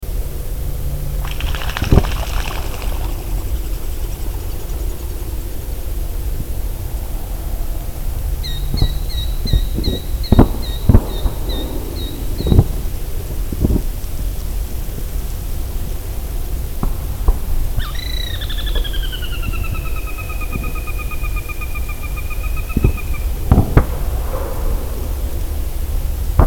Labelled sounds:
Killdeer (Charadrius vociferus)
- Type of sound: call
- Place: Wood Buffalo (near Fort McMurray), Division No. 16, Alberta, Canada
- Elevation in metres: 260
- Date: 2013-06-04 23:00